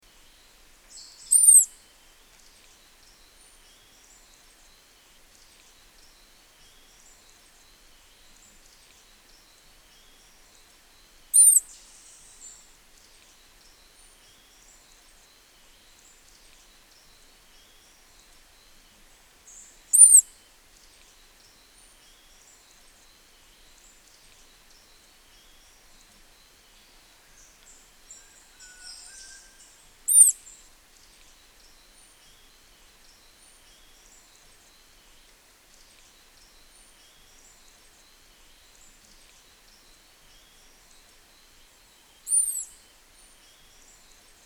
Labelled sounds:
Golden-collared Honeycreeper (Iridophanes pulcherrimus)
- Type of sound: call
- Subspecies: pulcherrimus
- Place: Cabañas San Isidro, Cosanga, Napo, Ecuador
- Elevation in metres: 2100
- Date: 2013-02-10 17:00
- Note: natural vocalization; calls from a male bird perched near the top of a tall roadside cecropia tree